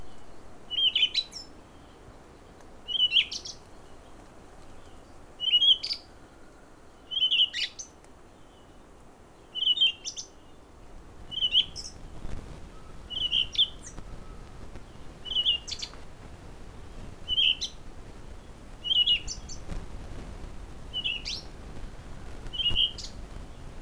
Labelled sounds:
Glossy-black Thrush (Turdus serranus)
- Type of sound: song
- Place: Sacramento Alto, La Paz, BO, Bolivia
- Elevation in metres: 2500
- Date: 2005-12-02 05:28
- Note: track T485. Habitat: Cloudforest. Weather: Drizzling. Perch height: 10m. Distance to observer: 20m. Id-ed by: Sight. Sex of main vocalizer: M. Number vocalizing: 1